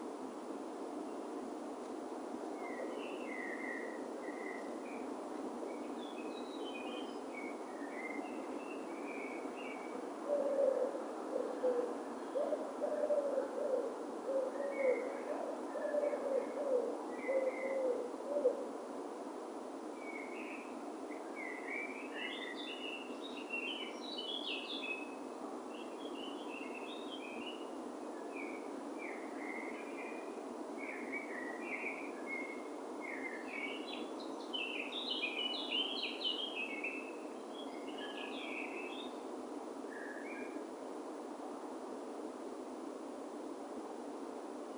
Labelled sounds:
Common Wood Pigeon (Columba palumbus)
- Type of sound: song